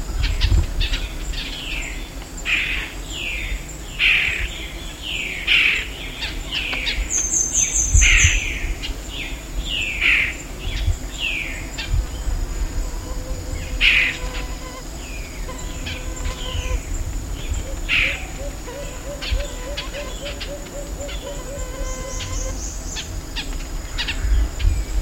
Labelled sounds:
Golden-bellied White-eye (Zosterops uropygialis)
- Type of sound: call